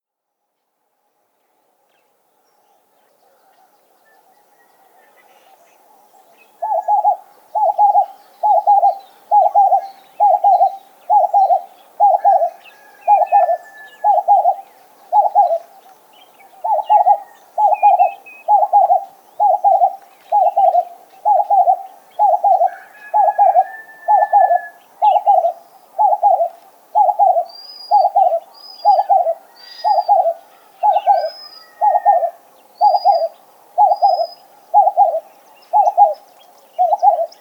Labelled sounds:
Vinaceous Dove (Streptopelia vinacea)
- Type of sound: song
- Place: Bissau, Bissau, Guinea-Bissau
- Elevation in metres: 30
- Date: 2020-01-11 08:00